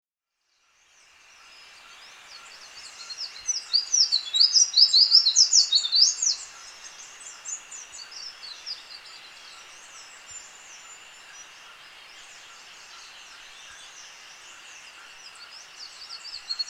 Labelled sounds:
Golden-fronted Whitestart (Myioborus ornatus)
- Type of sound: song
- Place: Jardin, Antioquia, Colombia
- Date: 2011-02-06 06:30